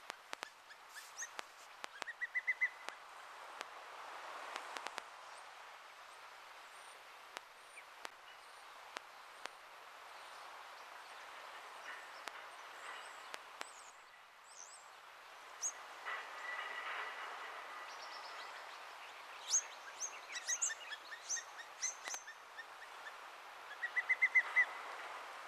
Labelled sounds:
Pallid Cuckoo (Cacomantis pallidus)
- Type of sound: song